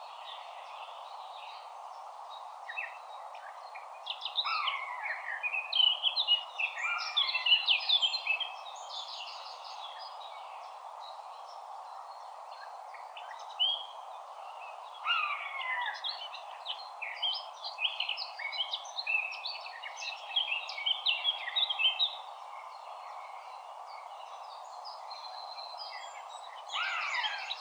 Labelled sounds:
Eurasian Blackcap (Sylvia atricapilla)
- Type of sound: song